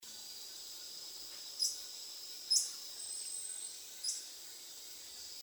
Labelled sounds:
Long-tailed Hermit (Phaethornis superciliosus)
- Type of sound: flight call
- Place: Fazenda Uberlândia, Bom Jesus do Tocantins, Pará, Brazil
- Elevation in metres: 140
- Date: 2009-12-02 7:46